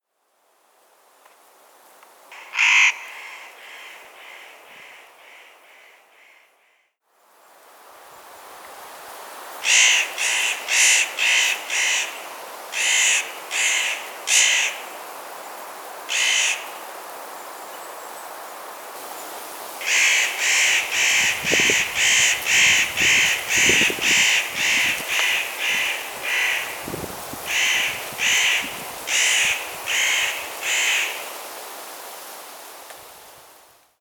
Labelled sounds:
Spotted Nutcracker (Nucifraga caryocatactes)
- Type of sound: call
- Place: Folignani, Lessinia, Verona, Veneto, Italy
- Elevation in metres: 1400
- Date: 2011-08-27 06:30